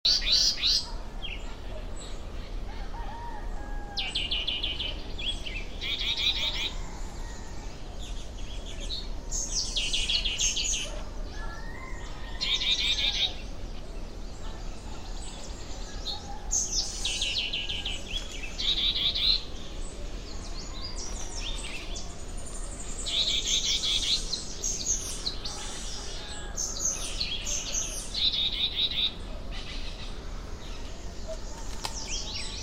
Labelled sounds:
San Andres Vireo (Vireo caribaeus)
- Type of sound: song
- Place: Big Pond, San Andres isla, Colombia
- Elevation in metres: 50
- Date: 2016-04-20 07:00